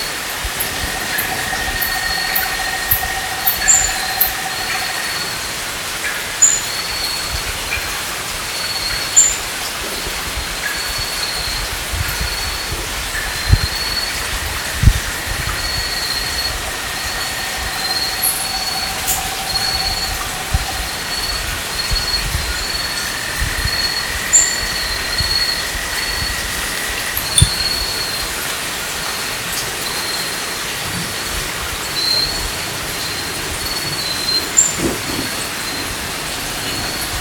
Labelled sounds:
Middle American Screech Owl (Megascops guatemalae)
- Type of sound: song
- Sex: male
- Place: Arroyo Santa Barbara, Reserva Monte Mojino, Sonora, Mexico
- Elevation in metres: 800
- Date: 2018-12-13 17:30
- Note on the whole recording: We initially used playback for detection, then two males proceeded to have territorial dispute. Recorded with iPhone XR with Rode Rec app. I used high pass filter, noise reduction, and amplification in Audacity. Same bird as XC461156, XC461157, and XC461159